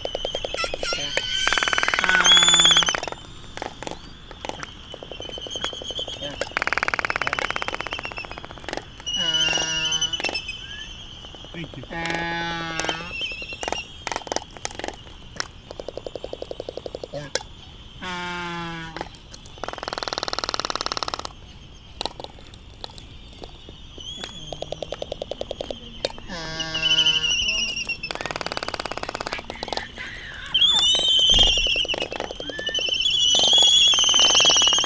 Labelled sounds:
Laysan Albatross (Phoebastria immutabilis)